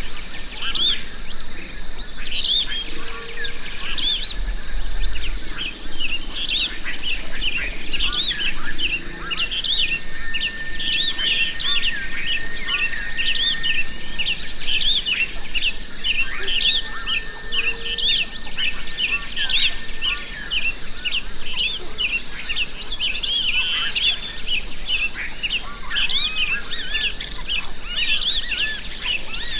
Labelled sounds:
Yellow-bellied Elaenia (Elaenia flavogaster)
- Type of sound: dawn song